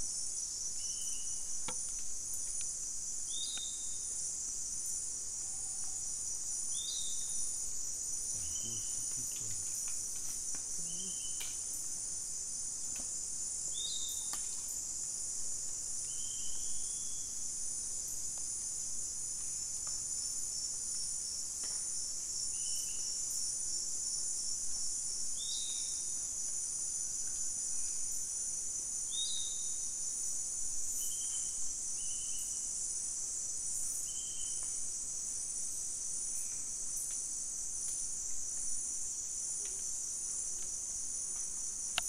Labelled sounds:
Piratic Flycatcher (Legatus leucophaius)
- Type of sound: call